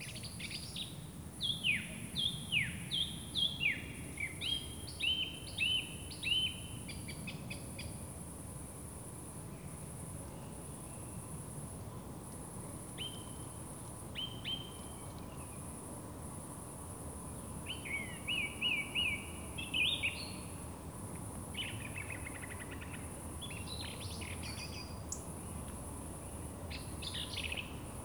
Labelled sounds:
Song Thrush (Turdus philomelos)